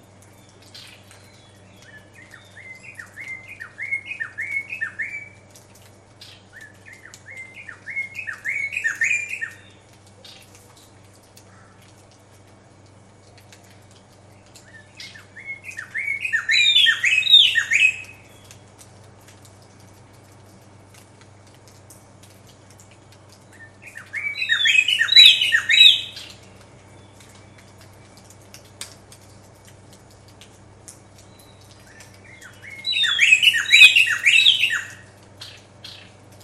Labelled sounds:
White-browed Robin-Chat (Cossypha heuglini)